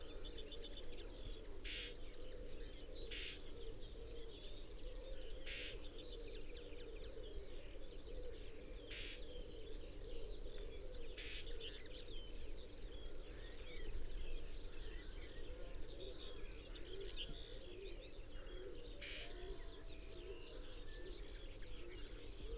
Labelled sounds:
Common Chiffchaff (Phylloscopus collybita)